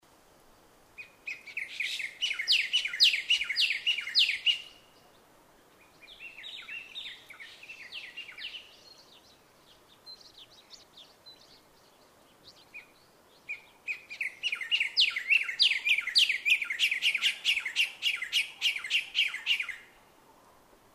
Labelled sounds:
Bronzed Drongo (Dicrurus aeneus)
- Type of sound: song
- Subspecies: braunianus
- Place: Fuyuan Forest Park, Hualien County, Taiwan
- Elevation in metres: 350
- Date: 2012-03-29 11:20
- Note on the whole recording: 2 inidividuals singing